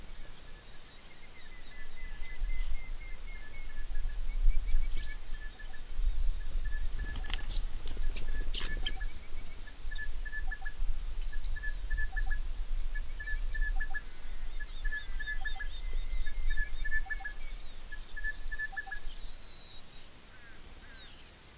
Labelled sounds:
Crested Bellbird (Oreoica gutturalis)
- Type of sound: song
- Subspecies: pallescens
- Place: Sturt National Park (near Tibooburra), New South Wales, Australia
- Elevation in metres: 130
- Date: 2012-06-29 08:30
- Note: Recording taken from a static-sensor, identified from 'tagging' analysis only